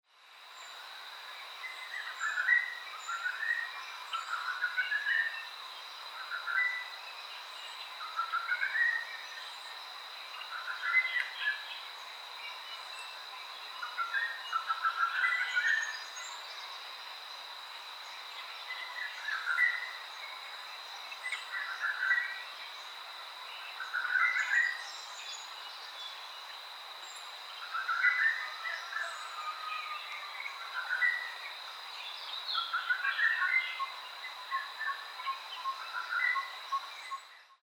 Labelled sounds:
Little Greenbul (Eurillas virens)
- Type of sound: call
- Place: Buhoma, Bwindi Impenetrable Forest, Uganda
- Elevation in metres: 1500
- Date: 2015-03-02 07:26